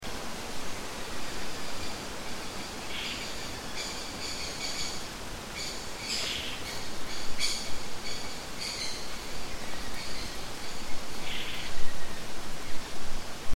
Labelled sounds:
Pearly Parakeet (Pyrrhura lepida)
- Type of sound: flight call
- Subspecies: lepida
- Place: Paragominas, PA, Brazil, Bacia 369
- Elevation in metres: 369
- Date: 2010-11-07 09:42